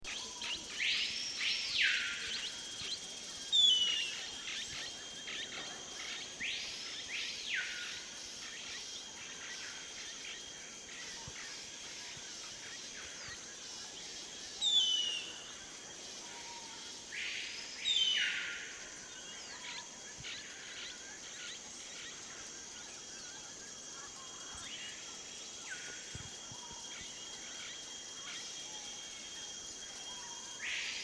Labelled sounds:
White-browed Hawk (Leucopternis kuhli)
- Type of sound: call, song
- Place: Cristalino Jungle Lodge, MT, Brazil
- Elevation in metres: 260
- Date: 2013-09-15 08:30